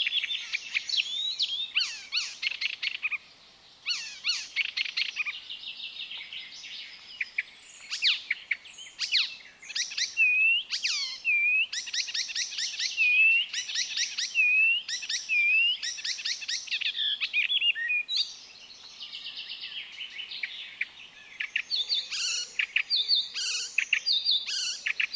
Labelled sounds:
Icterine Warbler (Hippolais icterina)
- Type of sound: song